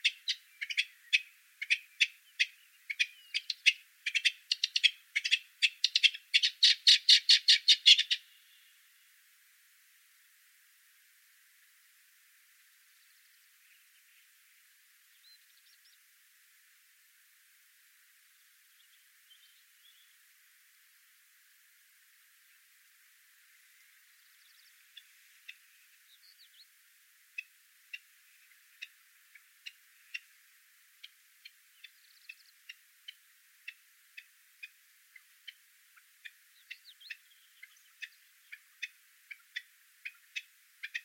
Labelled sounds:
Rock Partridge (Alectoris graeca)
- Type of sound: song